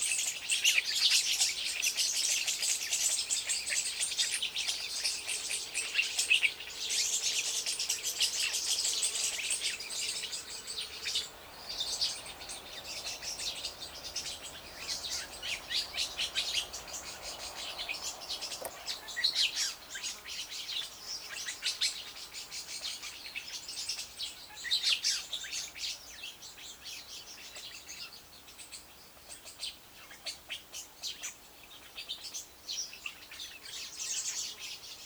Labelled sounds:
Rosy Starling (Pastor roseus)